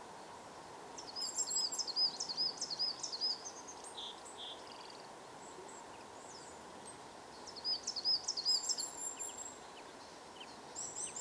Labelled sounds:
Coal Tit (Periparus ater)